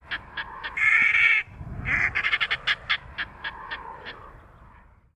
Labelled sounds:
Red-necked Grebe (Podiceps grisegena)
- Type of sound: alarm call, call, song
- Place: Linumer Teiche, Ostprignitz-Ruppin (near Fehrbellin), Brandenburg, Germany
- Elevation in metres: 30
- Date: 2012-04-15 00:00